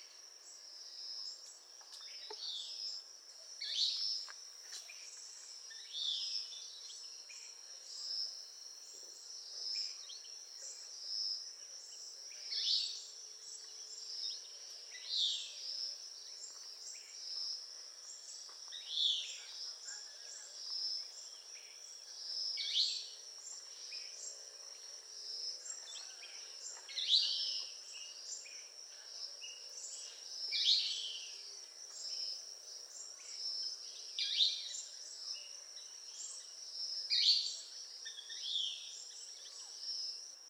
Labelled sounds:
Thick-billed Kingbird (Tyrannus crassirostris)
- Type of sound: call